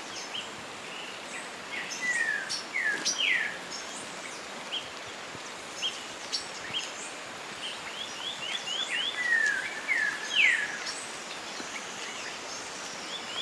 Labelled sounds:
Blue-grey Saltator (Saltator coerulescens)
- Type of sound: song